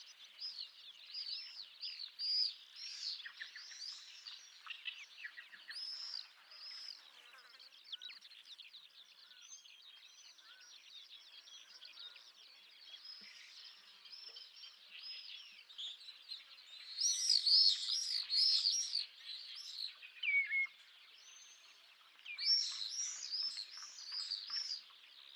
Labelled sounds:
Common Swift (Apus apus)
- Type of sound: call